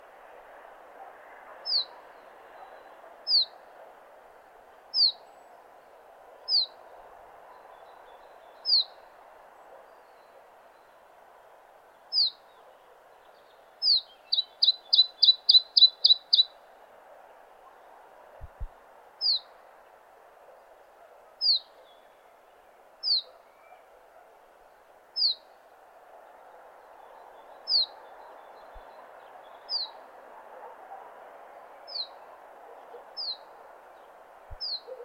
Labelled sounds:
Iberian Chiffchaff (Phylloscopus ibericus)
- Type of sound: call, song
- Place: Vigo (near As Regadas), Pontevedra, Galicia, Spain
- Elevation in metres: 70
- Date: 2023-04-07 20:00